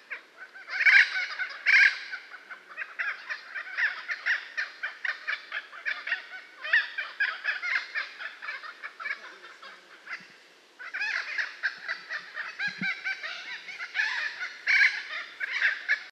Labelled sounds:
Thick-billed Parrot (Rhynchopsitta pachyrhyncha)
- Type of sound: call